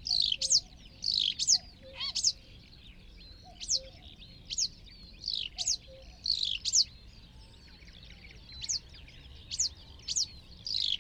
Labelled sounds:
Marsh Warbler (Acrocephalus palustris)
- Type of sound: song